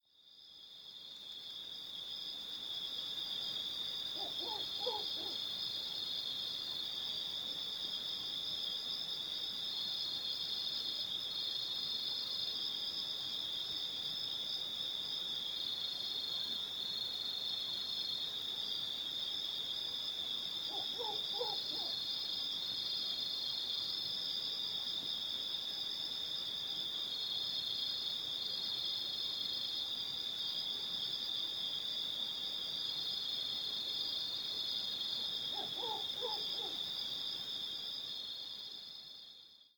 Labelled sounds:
Mottled Owl (Strix virgata)
- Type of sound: song
- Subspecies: borelliana
- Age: adult
- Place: Villa Venecia, Cerro Corá, departamento Candelaria, Misiones, Argentina
- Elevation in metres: 140
- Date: 2021-01-02 01:30
- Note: Un individuo vocalizando en estrato alto, borde de selva, Camino vecinal con mogotes y remanentes de selvas en galerías, rodeadas de campos